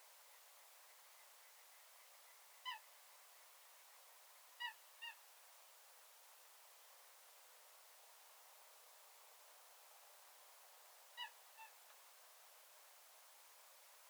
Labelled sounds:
Eurasian Coot (Fulica atra)
- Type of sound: nocturnal flight call
- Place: Kerlouan, France
- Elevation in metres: 10
- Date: 2023-04-27 00:30